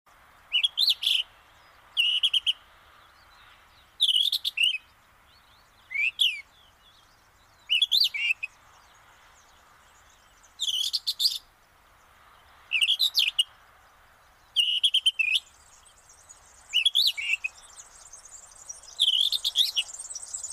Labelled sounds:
Rufous-tailed Scrub Robin (Cercotrichas galactotes)
- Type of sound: song
- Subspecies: galactotes
- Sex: male
- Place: bollullos par del condado, huelva, andalucía, Spain
- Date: 2016-07-03
- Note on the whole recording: Parte 10 de 20. Sesión de canto 9 de un macho residente posado en un nogal. El hábitat consiste en una zona de olivos y viñas en secano